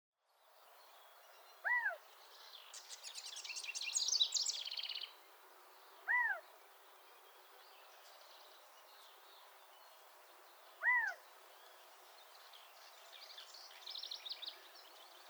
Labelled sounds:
California Quail (Callipepla californica)
- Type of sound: call
- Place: Hollenbeck Canyon Trail, Jamul, San Diego County, California, United States
- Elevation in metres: 240
- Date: 2012-03-21 12:23